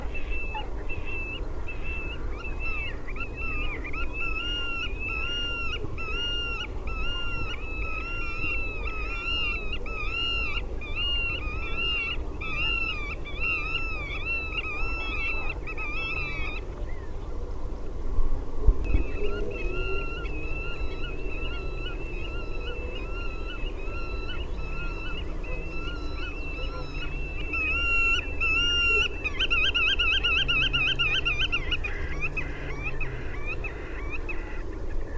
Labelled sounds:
Black-tailed Godwit (Limosa limosa)
- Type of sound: song
- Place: Saint-Malo-de-Guersac, Loire-Atlantique, Pays de la Loire, France
- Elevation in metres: 0
- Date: 2022-04-16 21:00